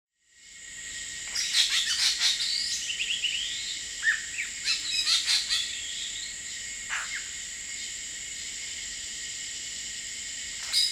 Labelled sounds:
Tooth-billed Bowerbird (Scenopoeetes dentirostris)
- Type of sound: imitation, song
- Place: Tully Falls National Park, Queensland, Australia
- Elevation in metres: 900
- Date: 2020-01-19 09:00
- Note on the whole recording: Mimicry of Spangled Drongo (Dicrurus bracteatus), Australasian Figbird (Sphecotheres vieilloti ) and Yellow-breasted Boatbill (Machaerirhynchus flaviventer)